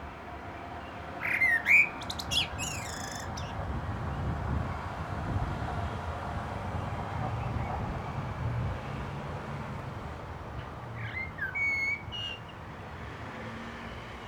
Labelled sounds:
Common Blackbird (Turdus merula)
- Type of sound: song